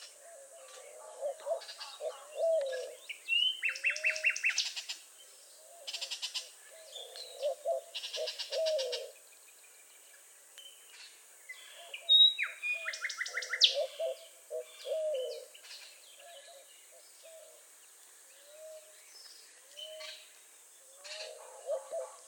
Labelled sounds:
Streak-backed Oriole (Icterus pustulatus)